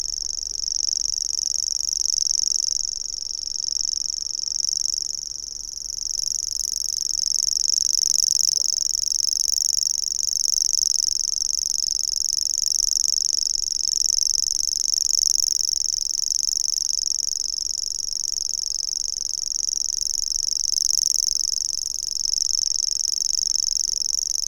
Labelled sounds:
Common Grasshopper Warbler (Locustella naevia)
- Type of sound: song
- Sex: male
- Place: Dervaig, Argyll and Bute, Scotland, United Kingdom
- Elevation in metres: 0
- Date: 2011-05-02 21:28